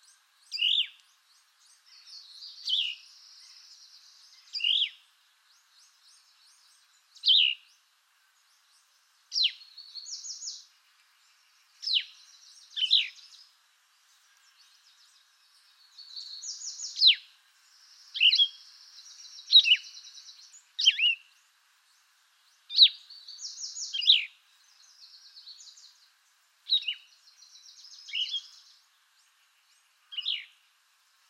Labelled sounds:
Plumbeous Vireo (Vireo plumbeus)
- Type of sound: song